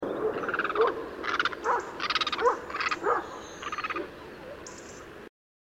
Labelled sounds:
Great Egret (Ardea alba)
- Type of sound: flight call
- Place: Creys-Mépieu, Isère, Auvergne-Rhône-Alpes, France
- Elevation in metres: 240
- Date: 2018-10-06 09:00